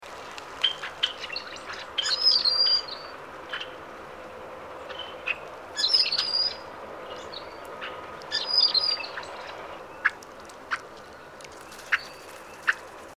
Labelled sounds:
Rusty Blackbird (Euphagus carolinus)
- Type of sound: call, song
- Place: Memphis, Shelby County, Tennessee, United States
- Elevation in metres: 60
- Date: 2016-03-28 10:30
- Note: Small flock foraging in wet woods below levee. Allowed for close approach